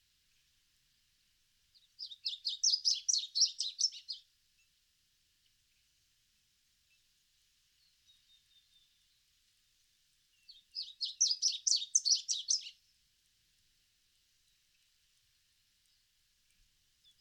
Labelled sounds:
Varied Bunting (Passerina versicolor)
- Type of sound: song